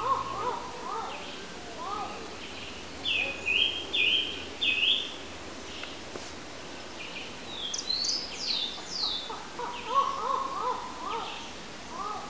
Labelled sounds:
Collared Forest Falcon (Micrastur semitorquatus)
- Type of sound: song